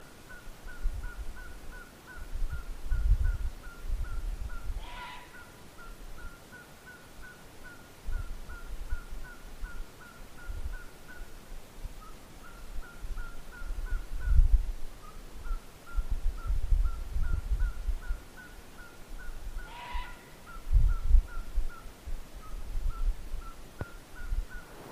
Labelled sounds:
Northern Saw-whet Owl (Aegolius acadicus)
- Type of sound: song
- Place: Santa Fe County (generalized), United States
- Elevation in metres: 2670
- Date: 2012-10-16 23:15